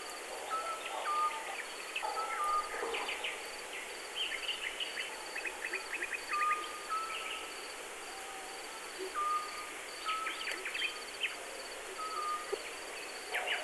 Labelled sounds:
Eurasian Scops Owl (Otus scops)